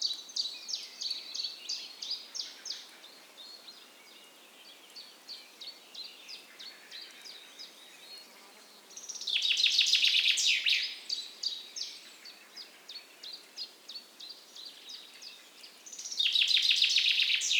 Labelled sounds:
Common Chaffinch (Fringilla coelebs)
- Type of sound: song